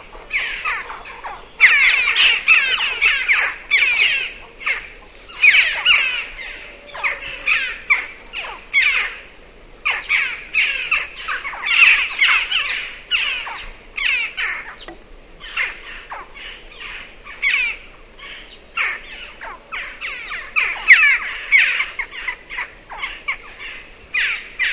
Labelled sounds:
Western Jackdaw (Coloeus monedula)